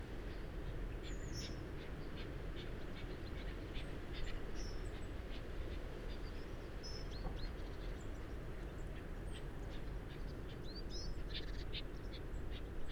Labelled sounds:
Red-legged Partridge (Alectoris rufa)
- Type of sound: call
- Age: adult
- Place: Ryedale District (near Helperthorpe), North Yorkshire, England, United Kingdom
- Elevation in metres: 80
- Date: 2020-02-25 08:06
- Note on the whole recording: Red-legged partridge call ... parabolic ... not filtered ... background noise